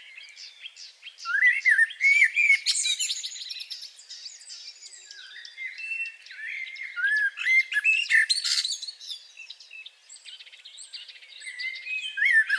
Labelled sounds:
Common Blackbird (Turdus merula)
- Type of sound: song